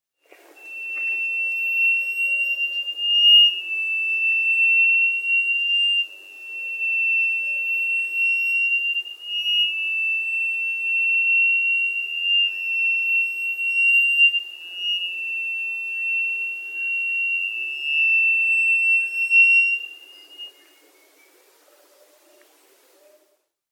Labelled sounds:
Black-and-gold Cotinga (Lipaugus ater)
- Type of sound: song
- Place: Campos do Jordão-São Paulo, Brazil
- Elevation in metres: 1
- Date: 2011-02-12 11:00